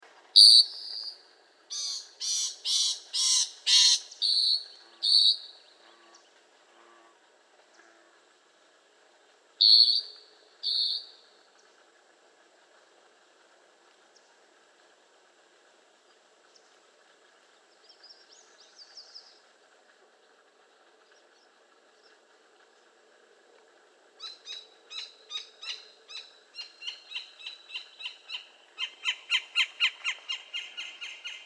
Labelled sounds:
Loggerhead Shrike (Lanius ludovicianus)
- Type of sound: call
- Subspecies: excubitorides
- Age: adult
- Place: San Bernardino National Wildlife Refuge, Cochise County, Arizona, United States
- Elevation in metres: 1100
- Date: 2020-08-21 07:03
- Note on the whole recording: two birds making several short chases while calling, mostly in flight, but also perched; probably contesting winter territory boundaries